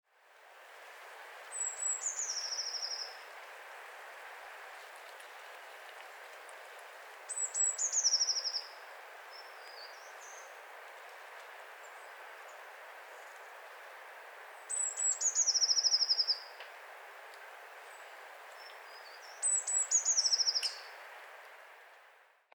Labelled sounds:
Eurasian Blue Tit (Cyanistes caeruleus)
- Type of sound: song
- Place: Gmina Iłowo-Osada (near Iłowo-Osada), działdowski, warmińsko-mazurskie, Poland
- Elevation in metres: 170
- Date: 2016-03-27 12:30